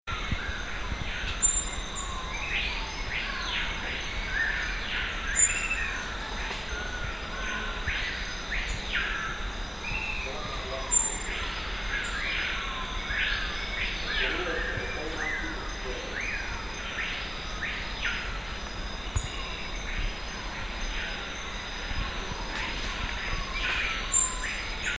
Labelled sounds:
Buff-throated Saltator (Saltator maximus)
- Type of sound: call
- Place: Cerros del Sira, Peru
- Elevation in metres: 750
- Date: 2010-07-22 08:00